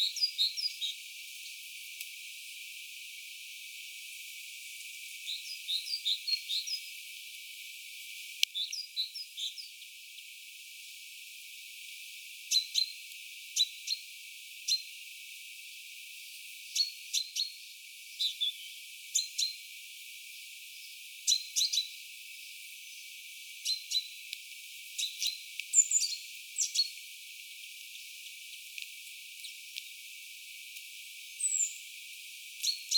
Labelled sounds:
Great Tit (Parus major)
- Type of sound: song